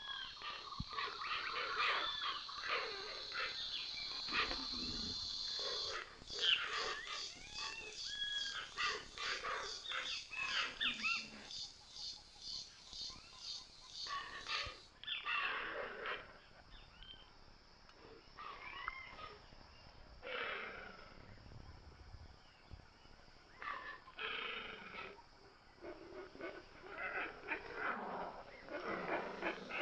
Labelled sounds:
Hoatzin (Opisthocomus hoazin)
- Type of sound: call